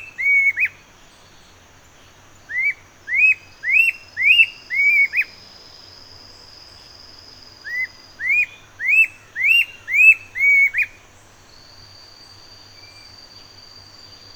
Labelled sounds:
Ochraceous Attila (Attila torridus)